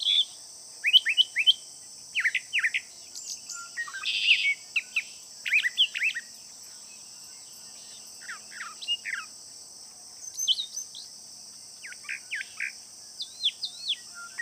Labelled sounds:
Brown Thrasher (Toxostoma rufum)
- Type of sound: song